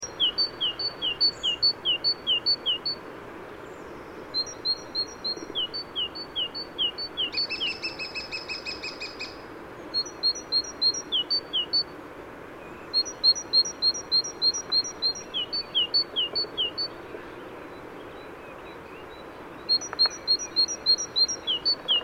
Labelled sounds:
Lesser Spotted Woodpecker (Dryobates minor)
- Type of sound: call, drumming
- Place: Arrondissement de Vichy (near Le Breuil), Allier, Auvergne-Rhône-Alpes, France
- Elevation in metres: 360
- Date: 2023-02-09 09:00